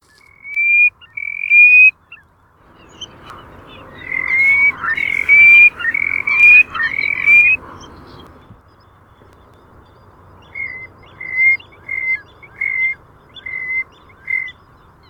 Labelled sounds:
Terek Sandpiper (Xenus cinereus)
- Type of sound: song
- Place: Kemi, Lapland, Finland
- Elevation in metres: 10
- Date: 2012-06-01 07:00